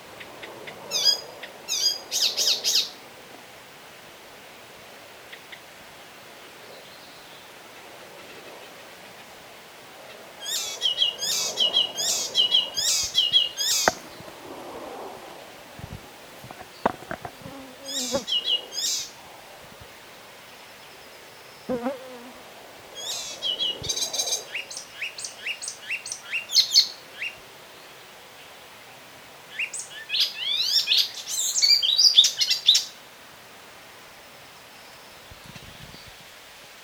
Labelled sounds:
Icterine Warbler (Hippolais icterina)
- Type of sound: song